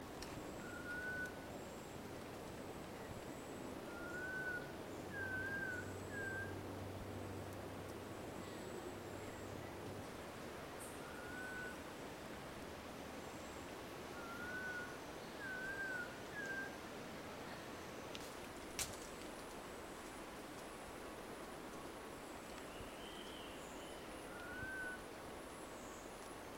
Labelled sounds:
Finsch's Rufous Thrush (Stizorhina finschi)
- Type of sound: song
- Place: Parc National du Banco, Ivory Coast
- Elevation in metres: 30
- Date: 2016-04-26 13:00